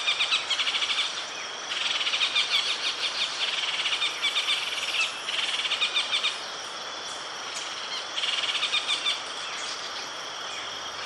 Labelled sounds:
Yellow-tufted Woodpecker (Melanerpes cruentatus)
- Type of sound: song